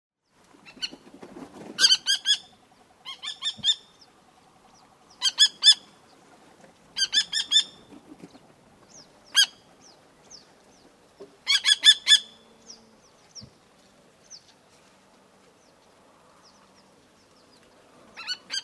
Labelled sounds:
Common Kestrel (Falco tinnunculus)
- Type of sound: call, flight call
- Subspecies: tinnunculus
- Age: juvenile
- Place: Kiskunhalas, Kiskunhalas District, Bács-Kiskun, Hungary
- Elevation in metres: 130
- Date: 2020-08-12 12:00
- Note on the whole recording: At least two birds in the recording